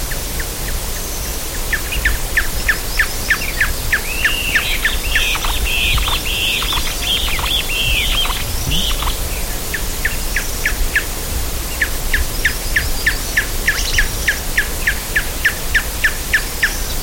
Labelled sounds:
Yellow-bellied Elaenia (Elaenia flavogaster)
- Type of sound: call, song
- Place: Morro Vermelho, Nísia Floresta, Rio Grande do Norte, Brazil
- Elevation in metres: 70
- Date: 2004-11-17 06:00